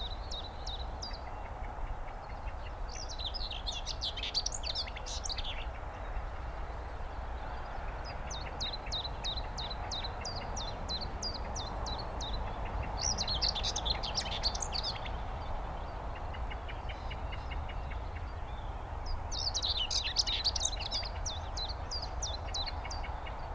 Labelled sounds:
Common Whitethroat (Curruca communis)
- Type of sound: song